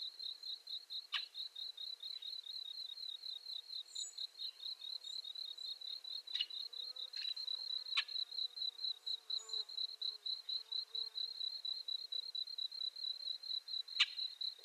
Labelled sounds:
Scott's Oriole (Icterus parisorum)